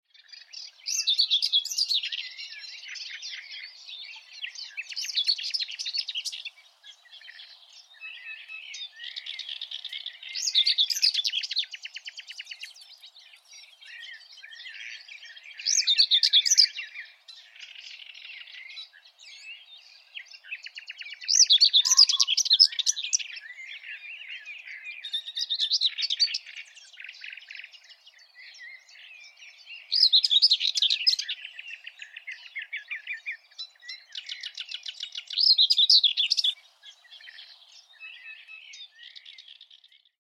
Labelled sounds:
Common Whitethroat (Curruca communis)
- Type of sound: song
- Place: Prinsenweg k3, Meijendel, Wassenaar, ZH, Netherlands
- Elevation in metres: 5
- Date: 2011-05-25 06:00